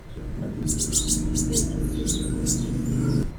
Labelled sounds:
Green-headed Tanager (Tangara seledon)
- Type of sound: alarm call
- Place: São Sebastião, Praia da Juréia São Paulo-SP Brasil, Brazil
- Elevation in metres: 10
- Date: 2022-09-25 9:00
- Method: in the hand